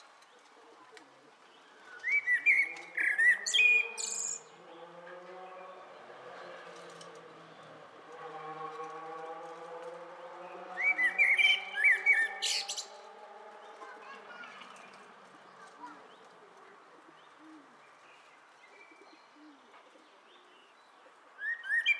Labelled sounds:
Common Blackbird (Turdus merula)
- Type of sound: song